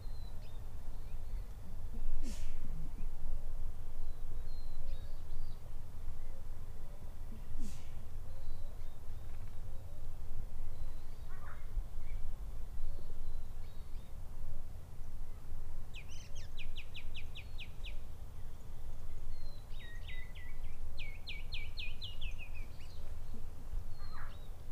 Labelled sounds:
White-winged Becard (Pachyramphus polychopterus)
- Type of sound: song